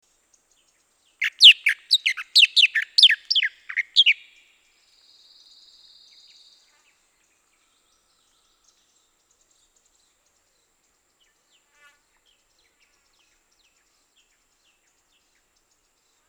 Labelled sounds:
Bahama Mockingbird (Mimus gundlachii)
- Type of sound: song
- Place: Maiden Hair Coppice, North Andros, Bahamas
- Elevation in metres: 20
- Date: 2016-05-22 07:15
- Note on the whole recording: songs from a bird perched high on a tall pine tree in open pine forest